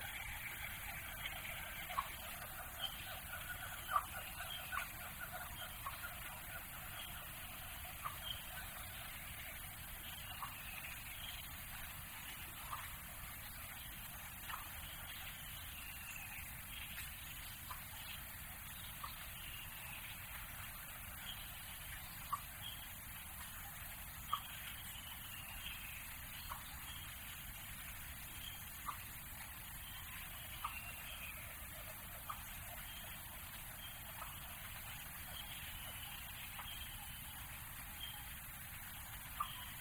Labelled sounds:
Red-billed Malkoha (Zanclostomus javanicus)
- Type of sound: call
- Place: Way Kambas NP, Lampung, Sumatra, Indonesia
- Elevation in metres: 30
- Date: 2015-03-06 10:00